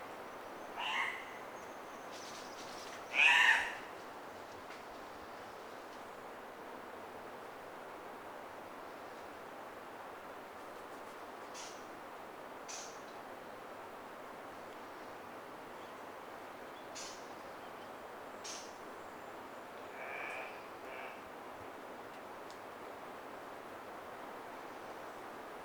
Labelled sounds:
Andean Cock-of-the-rock (Rupicola peruvianus)
- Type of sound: song